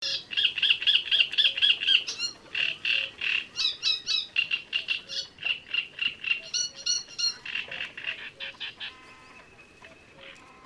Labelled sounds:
Great Reed Warbler (Acrocephalus arundinaceus)
- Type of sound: song
- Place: Cudrefin VD, Switzerland
- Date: 2007-04-28